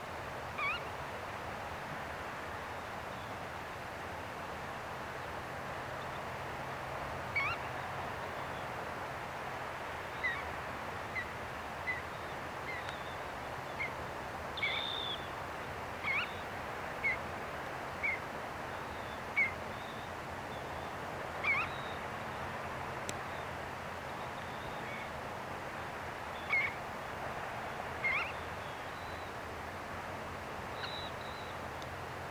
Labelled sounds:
Red Knot (Calidris canutus)
- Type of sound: flight call, nocturnal flight call
- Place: Ouessant, Finistère, Bretagne, France
- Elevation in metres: 30
- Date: 2020-08-16 01:00